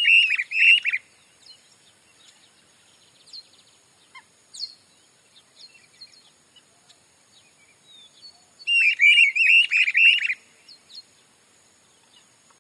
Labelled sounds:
Streamer-tailed Tyrant (Gubernetes yetapa)